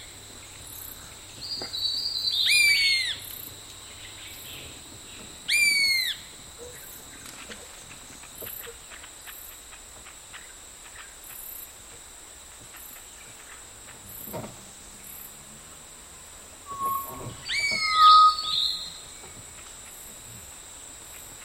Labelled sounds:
Black-and-yellow Broadbill (Eurylaimus ochromalus)
- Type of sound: song